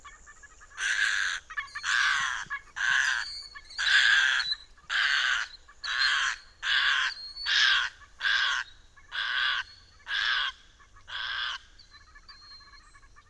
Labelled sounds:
Little Blue Heron (Egretta caerulea)
- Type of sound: alarm call, flight call
- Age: adult
- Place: El Remolino, Minatitlán, Veracruz, Mexico
- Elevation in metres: 10
- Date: 2021-01-19 10:30